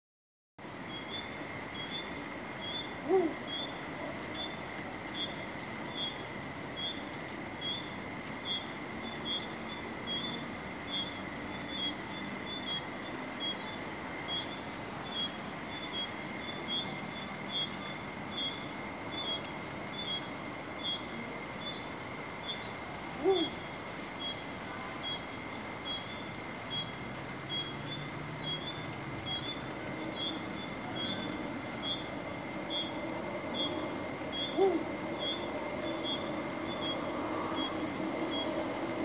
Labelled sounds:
Spotted Eagle-Owl (Bubo africanus)
- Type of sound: call
- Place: Kilimani (near Nairobi), Westlands, Nairobi County, Kenya
- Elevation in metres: 1800
- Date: 2018-12-28 20:00
- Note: At top of big trees, in a garden, at night